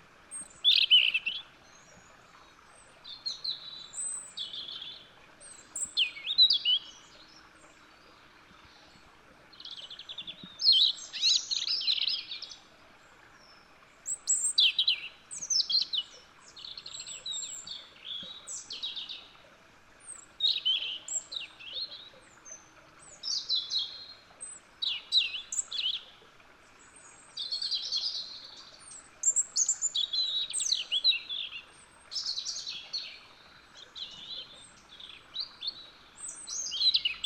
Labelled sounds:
European Robin (Erithacus rubecula)
- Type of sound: song